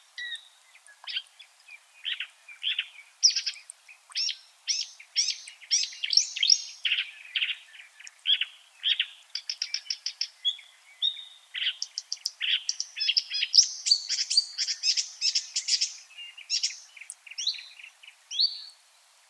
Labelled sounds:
Marsh Warbler (Acrocephalus palustris)
- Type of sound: song